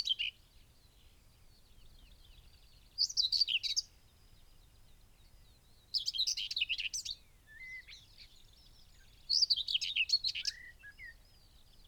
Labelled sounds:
Common Whitethroat (Curruca communis)
- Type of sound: song